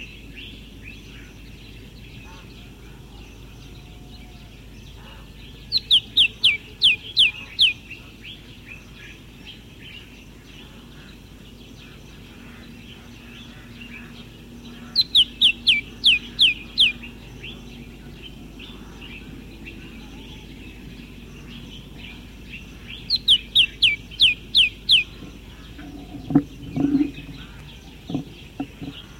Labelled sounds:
Splendid Sunbird (Cinnyris coccinigastrus)
- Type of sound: song